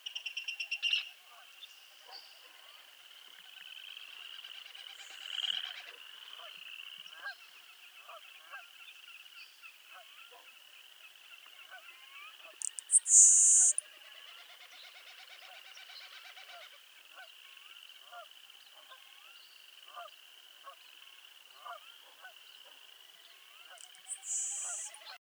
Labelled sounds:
LeConte's Sparrow (Ammospiza leconteii)
- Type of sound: song